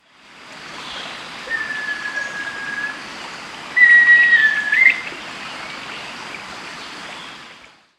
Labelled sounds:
Eared Pitta (Hydrornis phayrei)
- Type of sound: song
- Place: Kaeng Krachan National Park, Ban Krang, KM 15-18, Phetchaburi, Thailand
- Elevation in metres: 320
- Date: 2015-07-18 08:30
- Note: Stream noise in background